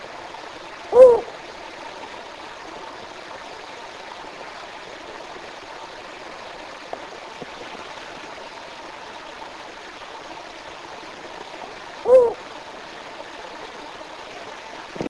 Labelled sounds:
Rufous-banded Owl (Strix albitarsis)
- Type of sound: call
- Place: La Mucuy, Sierra Nevada NP, Merida, Venezuela
- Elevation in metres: 1700
- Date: 2006-03-01 00:00